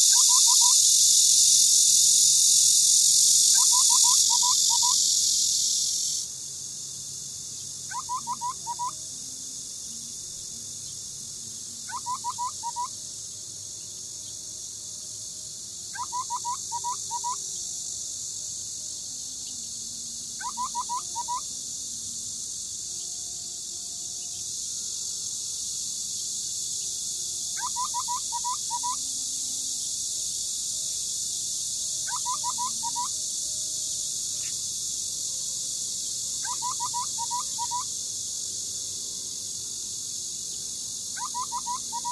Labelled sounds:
Taiwan Scimitar Babbler (Pomatorhinus musicus)
- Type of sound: song